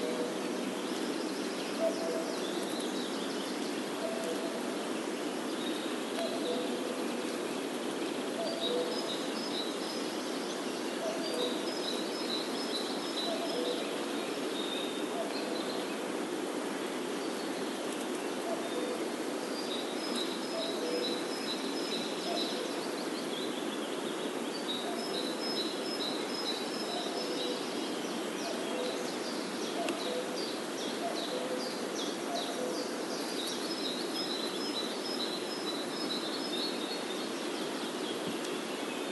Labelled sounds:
Common Cuckoo (Cuculus canorus)